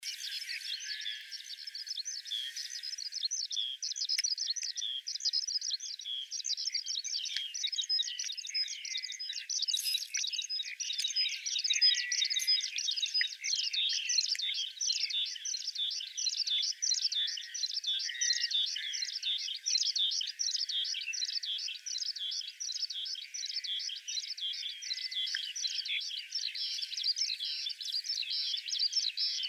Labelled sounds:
Oriental Skylark (Alauda gulgula)
- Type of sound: song
- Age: adult
- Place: Hemen, Huangqiang, Haifeng, Shan Wei Shi, Guangdong Province, China
- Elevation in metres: 20
- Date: 2010-04-05 07:00